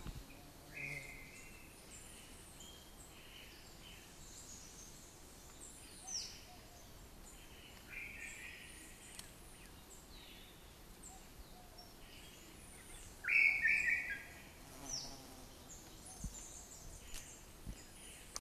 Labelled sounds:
Brown Tinamou (Crypturellus obsoletus)
- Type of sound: song